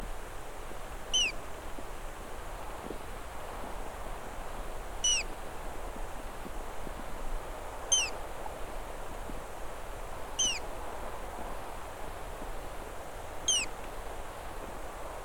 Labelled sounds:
Ochre-browed Thistletail (Asthenes coryi)
- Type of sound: call
- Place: Laguna Mucubaji area, Merida, Venezuela
- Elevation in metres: 3400
- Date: 1997-04-18 10:00
- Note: ID certainty 100%. (Archiv. tape 59 side A track 8 seq. A)